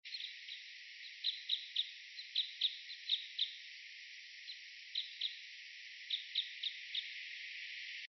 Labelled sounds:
Red Crossbill (Loxia curvirostra)
- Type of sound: call
- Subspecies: curvirostra
- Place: Harwood Forest, Northumberland, United Kingdom
- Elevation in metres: 294
- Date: 2011-01-18 10:00